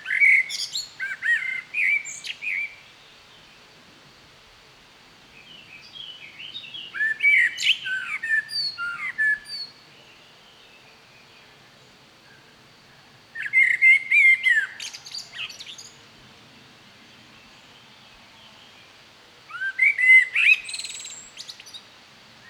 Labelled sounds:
Common Blackbird (Turdus merula)
- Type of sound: song